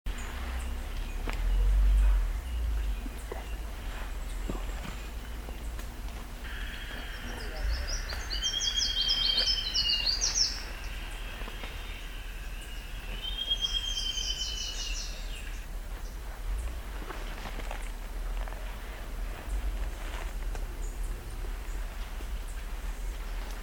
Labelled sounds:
Slaty-crowned Antpitta (Grallaricula nana)
- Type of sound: song
- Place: Rio Blanco Reserve. Manizales. Caldas, Colombia
- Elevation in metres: 2400
- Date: 2011-02-12 07:00